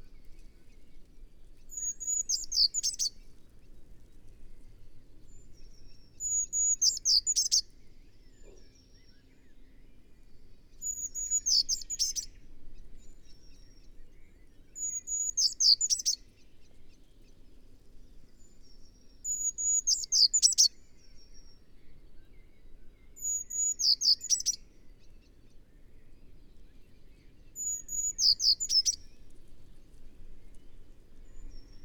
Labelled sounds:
Eurasian Blue Tit (Cyanistes caeruleus)
- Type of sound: call